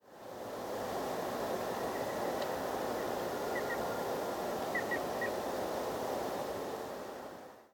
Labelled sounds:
European Green Woodpecker (Picus viridis)
- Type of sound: nocturnal flight call, nocturnal flight call
- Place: Tarnos, Landes, Nouvelle-Aquitaine, France
- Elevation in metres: 40
- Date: 2020-07-28 05:24